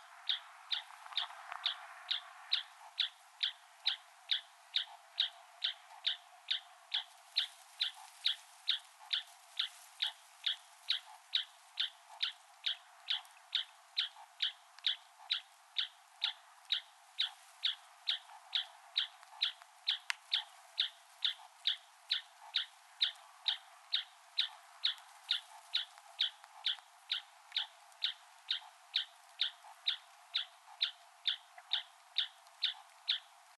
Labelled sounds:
Neblina Tapaculo (Scytalopus altirostris)
- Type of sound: song